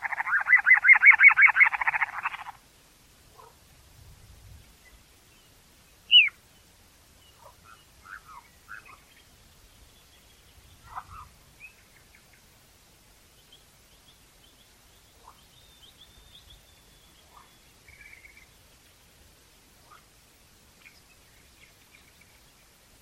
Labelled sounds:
Little Ringed Plover (Charadrius dubius)